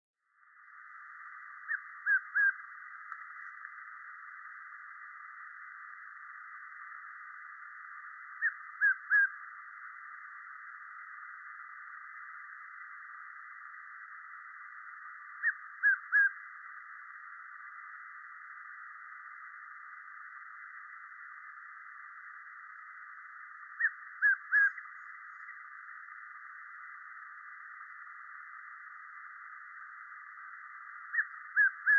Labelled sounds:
Tawny Antpitta (Grallaria quitensis)
- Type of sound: song
- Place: Colombia/ Tolima /Santa Isabel/La Estrella, Colombia
- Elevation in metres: 3600
- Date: 2007-05-12 15:00